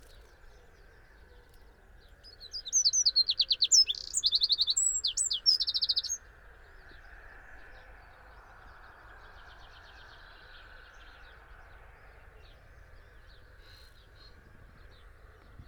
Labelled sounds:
Eurasian Wren (Troglodytes troglodytes)
- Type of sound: song
- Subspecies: troglodytes
- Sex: male
- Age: adult
- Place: Ryedale District (near Helperthorpe), North Yorkshire, England, United Kingdom
- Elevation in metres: 80
- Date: 2020-03-25 05:59
- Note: Wren song ... dpa 4060s in parabolic to MixPre3 ... not filtered ... background noise